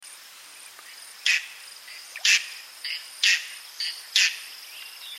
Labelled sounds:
Whiskered Tern (Chlidonias hybrida)
- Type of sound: call
- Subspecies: delalandii
- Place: Mkuze Game Reserve, South Africa
- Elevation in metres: 200
- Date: 2010-01-03 16:37